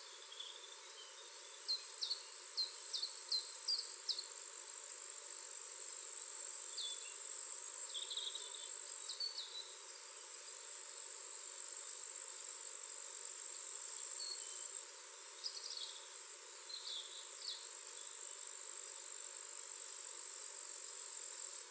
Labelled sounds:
European Robin (Erithacus rubecula)
- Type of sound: song